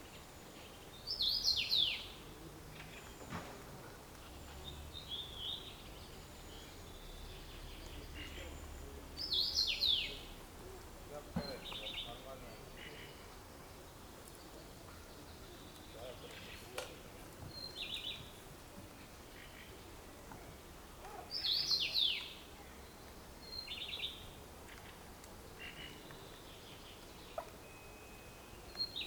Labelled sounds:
Common Rosefinch (Carpodacus erythrinus)
- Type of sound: song